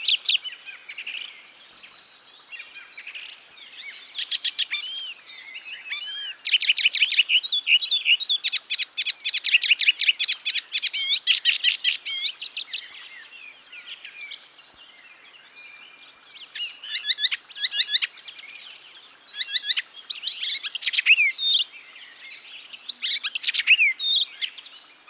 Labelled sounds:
Icterine Warbler (Hippolais icterina)
- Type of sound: song